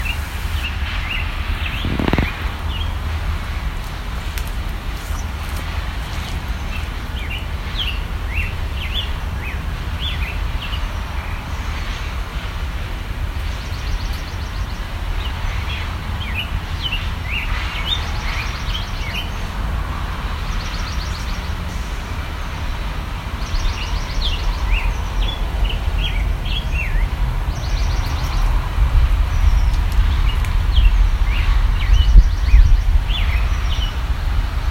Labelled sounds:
Black-headed Grosbeak (Pheucticus melanocephalus)
- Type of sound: song
- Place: San Francisco Peninsula (near Redwood City), San Mateo County, California, United States
- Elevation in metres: 180
- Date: 2019-06-22 11:30
- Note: Audio was amplified. The trees in the area were eucalyptus. Sound came from high up in the canopy. The song tone sounds more musical and less mechanical so I am guessing this was a Black-headed Grosbeak, as opposed to an American Robin